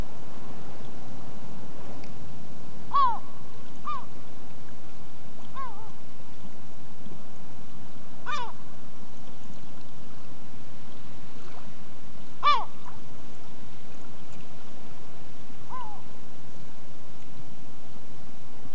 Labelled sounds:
Lesser Black-backed Gull (Larus fuscus)
- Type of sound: nocturnal flight call
- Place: Barleycove, County Cork, Ireland
- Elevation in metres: 0
- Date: 2022-07-06 04:00